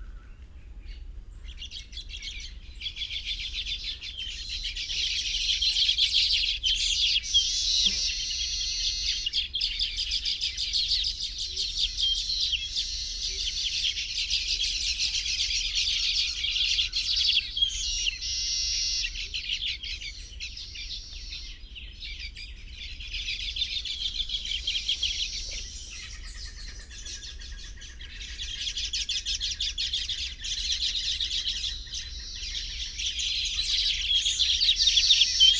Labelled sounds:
Baya Weaver (Ploceus philippinus)
- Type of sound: call